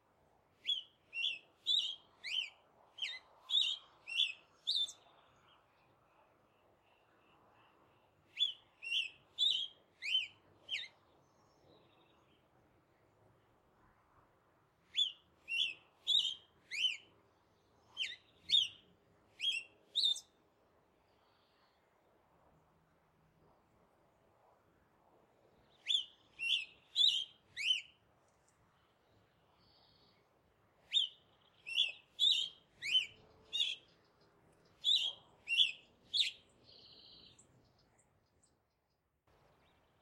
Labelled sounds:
Austral Thrush (Turdus falcklandii)
- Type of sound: song
- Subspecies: magellanicus
- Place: El Bolsón, Bariloche, Río Negro, Argentina
- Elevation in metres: 300
- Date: 2017-11-04 15:30
- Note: Filtered because of suburban noise